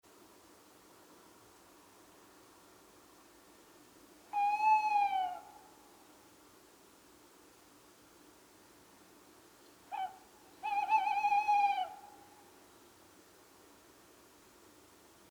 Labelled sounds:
Tawny Owl (Strix aluco)
- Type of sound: song
- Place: Coulaines, Sarthe, Pays de la Loire, France
- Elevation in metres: 50
- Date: 2020-04-08 03:00